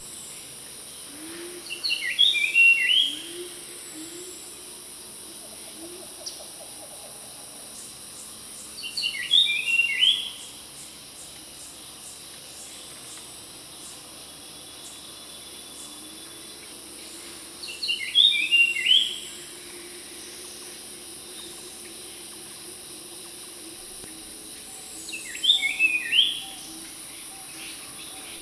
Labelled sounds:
Mountain Fulvetta (Alcippe peracensis)
- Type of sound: call, song
- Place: Fraser's Hill, Pahang, Malaysia
- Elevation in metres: 1200
- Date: 2012-10-26 08:30